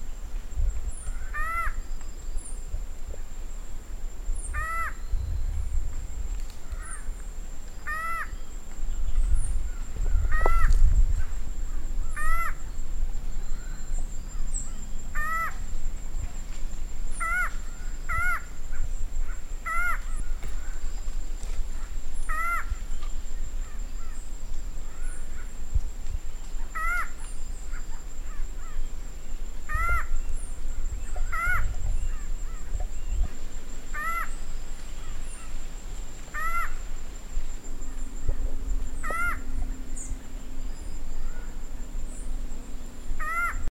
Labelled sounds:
Variable Antshrike (Thamnophilus caerulescens)
- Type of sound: call